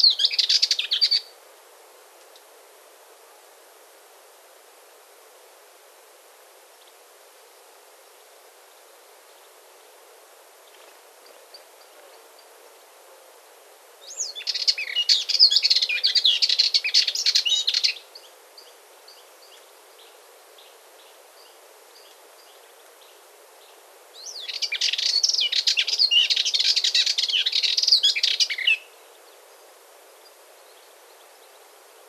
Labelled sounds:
Sardinian Warbler (Curruca melanocephala)
- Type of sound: song